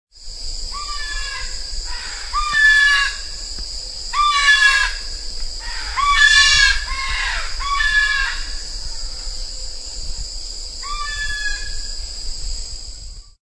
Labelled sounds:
Red-throated Caracara (Ibycter americanus)
- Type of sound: Call?
- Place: Amazonia Lodge, Alto Madre de Dios, Peru
- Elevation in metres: 550
- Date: 2010-09-09 15:05
- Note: At least 2 birds in flight